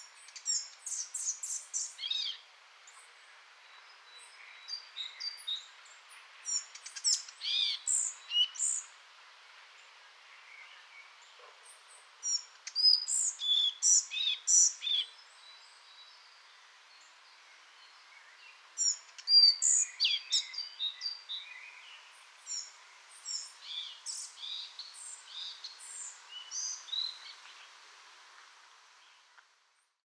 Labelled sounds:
Collared Flycatcher (Ficedula albicollis)